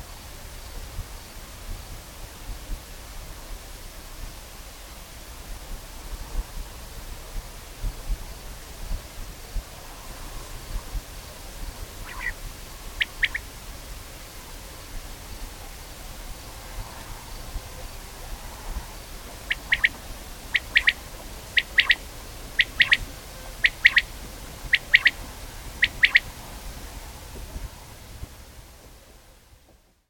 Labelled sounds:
Common Quail (Coturnix coturnix)